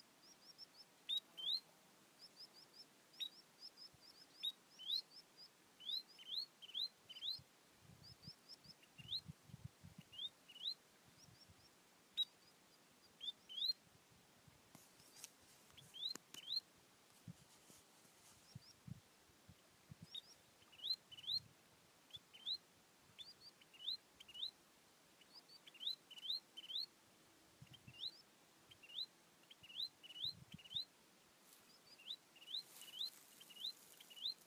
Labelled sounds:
Spotted Sandpiper (Actitis macularius)